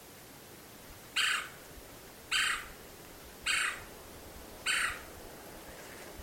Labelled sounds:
Yucatan Woodpecker (Melanerpes pygmaeus)
- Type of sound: call
- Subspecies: tysoni
- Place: Roland's Garden Guesthouse, Guanaja, Bay Islands, Honduras
- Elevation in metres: 30
- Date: 2017-03-19 10:30
- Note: This is a very fast call of the YUWO. Not the typical 3 note